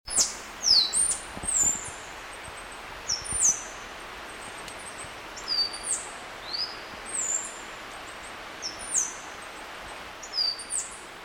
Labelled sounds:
Grey-browed Brushfinch (Arremon assimilis)
- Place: Finca Macanal, Colombia
- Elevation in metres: 2270
- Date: 2001-06-05